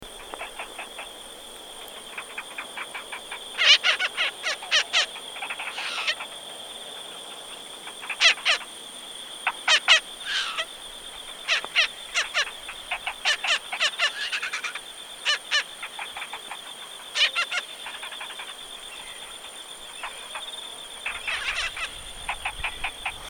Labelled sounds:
Solomons Cockatoo (Cacatua ducorpsii)
- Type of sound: flight call
- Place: Betikama, Honiara, Capital Territory, Solomon Islands
- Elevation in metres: 10
- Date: 2015-09-22 16:35